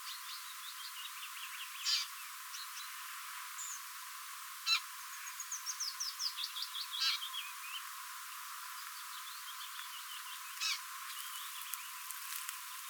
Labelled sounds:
Icterine Warbler (Hippolais icterina)
- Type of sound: call, autumn
- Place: Novocheboksarsk, gorod Novocheboksarsk, Chuvashia, Russian Federation
- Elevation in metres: 80
- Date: 2014-08-02 09:00